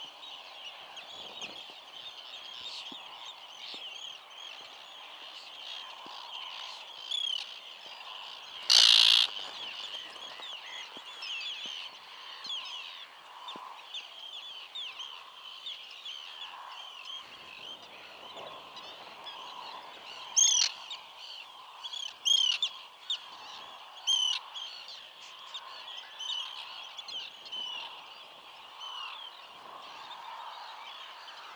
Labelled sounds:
Arctic Tern (Sterna paradisaea)
- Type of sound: call